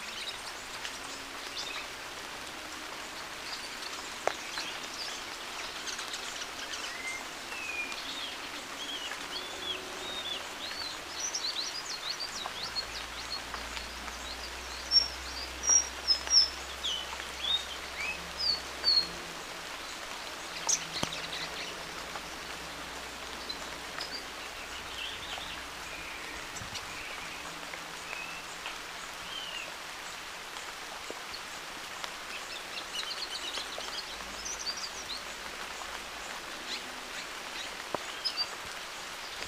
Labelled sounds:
Large Scrubwren (Sericornis nouhuysi)
- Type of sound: call